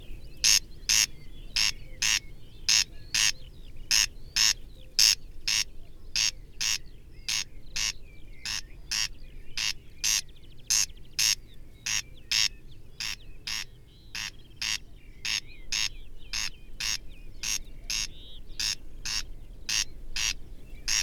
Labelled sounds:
Corn Crake (Crex crex)
- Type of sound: song
- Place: Argyll and Bute, Scotland, United Kingdom
- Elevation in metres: 10
- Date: 2018-05-25 03:56